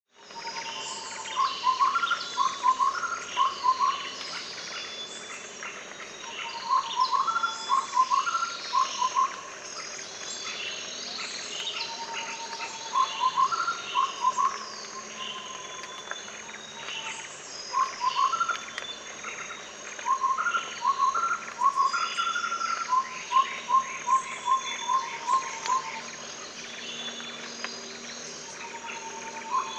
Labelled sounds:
Chestnut-rumped Babbler (Stachyris maculata)
- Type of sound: song
- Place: Rainforest Discovery Center, Sepilok, Sabah, Borneo, Malaysia
- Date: 2017-02-11 07:00
- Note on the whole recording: Alternative song